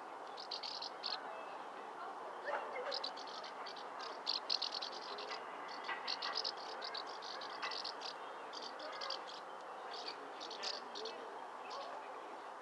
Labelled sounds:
Common House Martin (Delichon urbicum)
- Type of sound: flight call